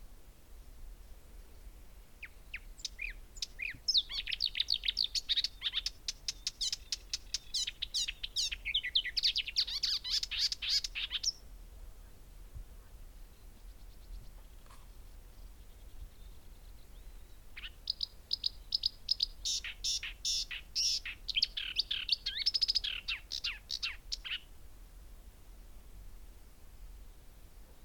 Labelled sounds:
Marsh Warbler (Acrocephalus palustris)
- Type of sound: song